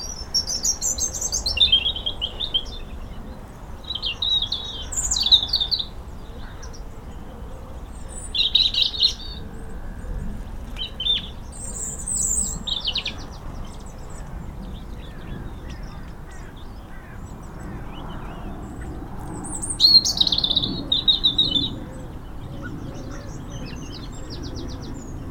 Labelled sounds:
European Robin (Erithacus rubecula)